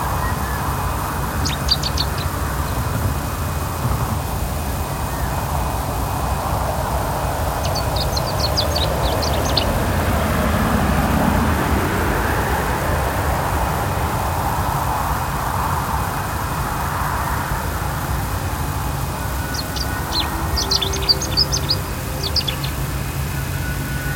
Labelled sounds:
Cetti's Warbler (Cettia cetti)
- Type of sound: song
- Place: Cuenca de Pamplona (near Alzuza), Navarra, Navarra, Spain
- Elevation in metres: 500
- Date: 2017-08-07 10:00
- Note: I have heard this bird for several days in the same place but I have not been able to see it because it is hidden among the brooms (Cytisus sp.) The recording is slightly amplified because it was very weak